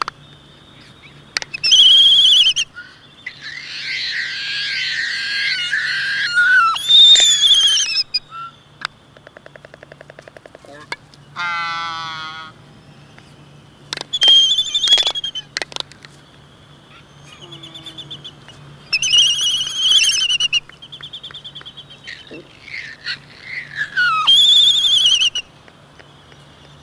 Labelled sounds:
Laysan Albatross (Phoebastria immutabilis)